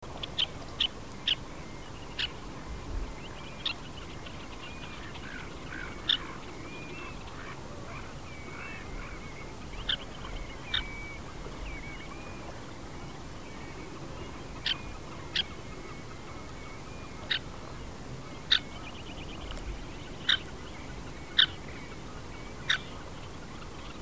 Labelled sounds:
Red-necked Phalarope (Phalaropus lobatus)
- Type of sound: call
- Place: Northeast, Iceland
- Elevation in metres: 280
- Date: 1996-06-09